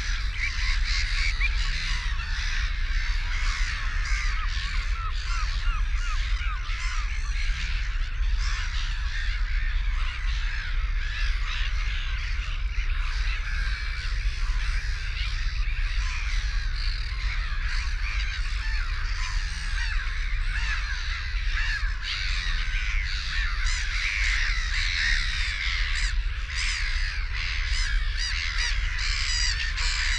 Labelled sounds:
Black-headed Gull (Chroicocephalus ridibundus)